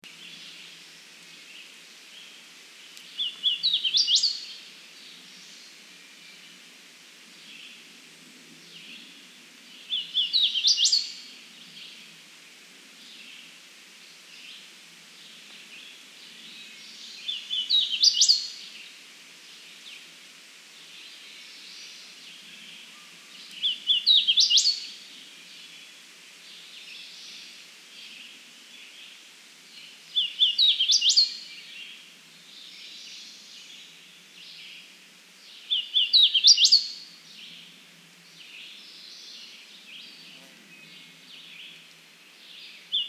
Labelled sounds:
Hooded Warbler (Setophaga citrina)
- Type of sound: song
- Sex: male
- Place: Brown County State Park, Brown County, Indiana, United States
- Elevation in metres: 280
- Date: 2017-07-07 12:36